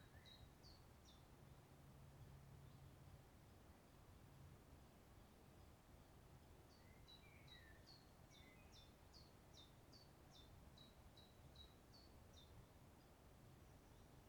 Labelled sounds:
Common Chiffchaff (Phylloscopus collybita)